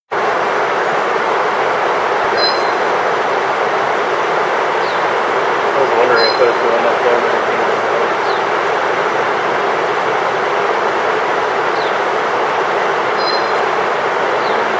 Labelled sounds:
Brown-backed Solitaire (Myadestes occidentalis)
- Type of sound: call
- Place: Puente El Talayote, Carretera 16--Yécora a Maicoba, Sonora, Mexico
- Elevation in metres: 1200
- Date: 2015-08-14 19:00
- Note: Bird calls at 0:02, 0:06, and 0:13. Amplification, low and high pass filters used in Audacity